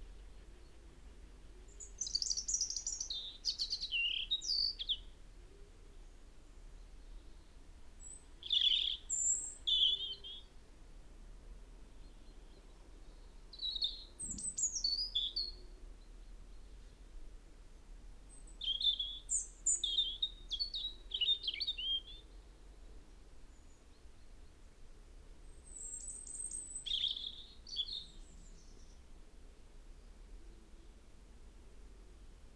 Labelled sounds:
European Robin (Erithacus rubecula)
- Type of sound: song